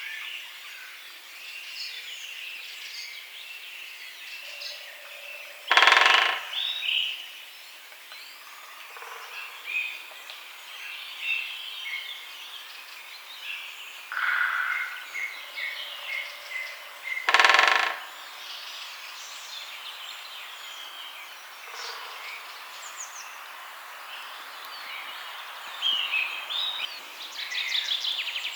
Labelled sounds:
Great Spotted Woodpecker (Dendrocopos major)